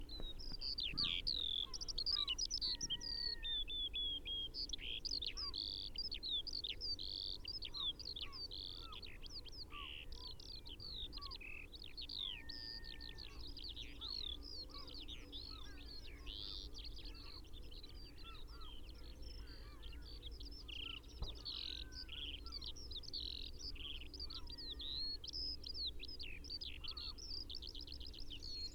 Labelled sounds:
Eurasian Skylark (Alauda arvensis)
- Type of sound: call, song
- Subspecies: arvensis
- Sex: male
- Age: adult
- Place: Ryedale District, (near West Lutton), North Yorkshire, England, United Kingdom
- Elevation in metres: 90
- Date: 2020-03-20 06:47
- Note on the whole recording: Skylark song ... parabolic dpa 4060s to MixPre3 ... not filtered ... background noise